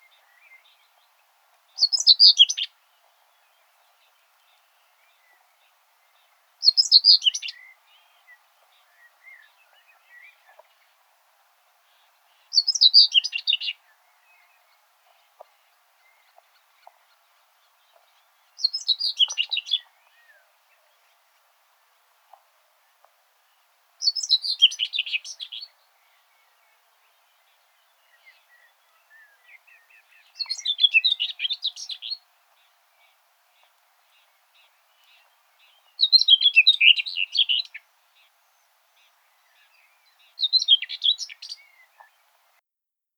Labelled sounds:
Common Whitethroat (Curruca communis)
- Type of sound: song
- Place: Berlin, Berlin, Germany
- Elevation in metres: 60
- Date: 2017-06-05 08:00